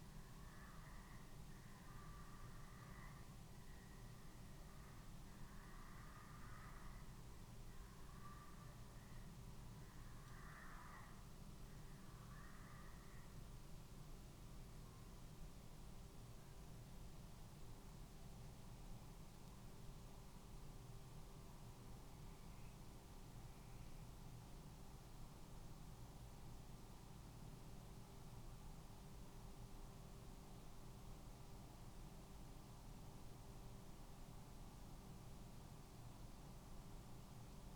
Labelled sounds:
Tawny Owl (Strix aluco)